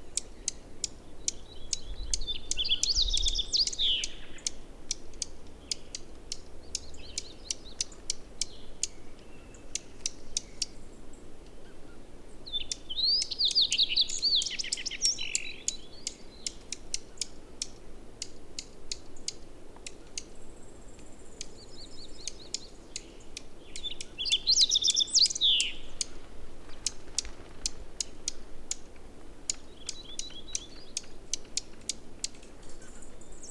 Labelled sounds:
Thick-billed Fox Sparrow (Passerella megarhyncha)
- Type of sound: song